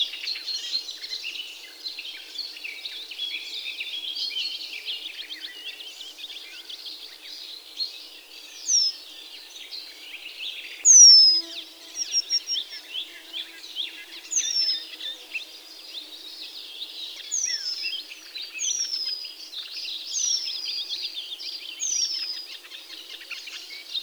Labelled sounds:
Eurasian Penduline Tit (Remiz pendulinus)